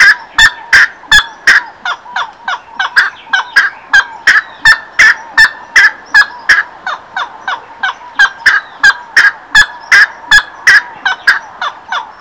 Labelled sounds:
Grey-cowled Wood Rail (Aramides cajaneus)
- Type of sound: aberrant